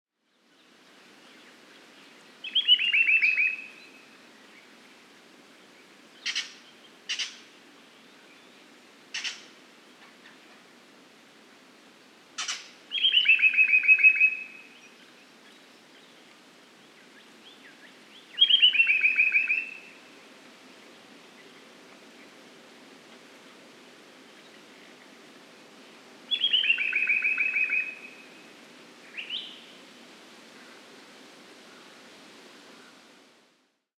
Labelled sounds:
White-browed Babbler (Pomatostomus superciliosus)
- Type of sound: call, song
- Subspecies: gilgandra
- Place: The Pilliga, New South Wales, Australia
- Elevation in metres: 320
- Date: 2020-06-28 10:30